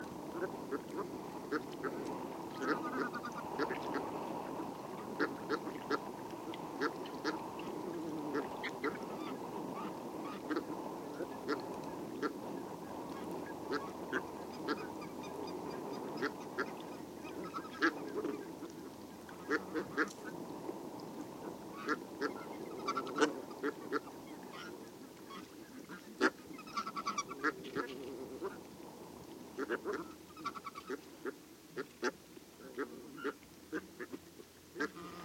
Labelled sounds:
Brant Goose (Branta bernicla)
- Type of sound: call, contact sounds
- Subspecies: hrota
- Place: Longyearbyen, Svalbard, Norway
- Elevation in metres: 20
- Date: 2017-05-28 17:30
- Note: Birds feeding on tundra vegetation just after arrival to high arctic, together in flocks of Pink-footed and Barnacle geese. Zoom H5 and Telinga Pro-x 3.5mm PIP